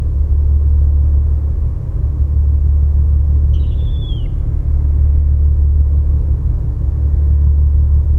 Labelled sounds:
Water Rail (Rallus aquaticus)
- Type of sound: nocturnal flight call
- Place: Devesa de L'Albufera, Valencia, Spain
- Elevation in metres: 0
- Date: 2022-02-10 06:30